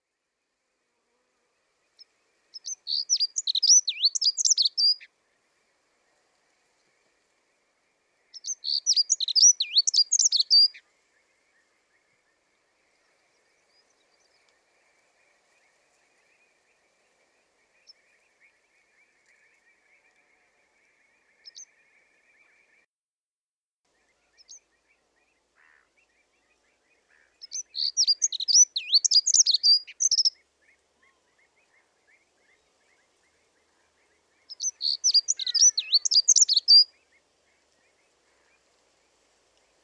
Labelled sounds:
Dunnock (Prunella modularis)
- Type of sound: song
- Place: Arrondissement des Sables-d'Olonne (near La Barre-de-Monts), Vendée, Pays de la Loire, Coëf Gobin, France
- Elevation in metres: 0
- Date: 2021-04-07 16:56